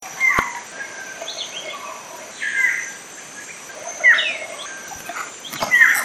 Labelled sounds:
Mouse-colored Antshrike (Thamnophilus murinus)
- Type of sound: call
- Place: Presidente Figueiredo, Amazonas, Brazil
- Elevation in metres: 150
- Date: 2019-08-02 10:52
- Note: Floresta alta mas a ave estava no extrato médio. High forest but the bird was in the middle stratum